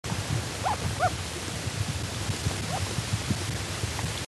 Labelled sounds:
Ornate Tinamou (Nothoprocta ornata)
- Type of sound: clucks from ground
- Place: Chuquisaca: Cerro Huayra Huasi, Bolivia
- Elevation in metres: 3450
- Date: 1995-04-12
- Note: In arid Polylepis scrub. Ref: NK CXIIA 325-327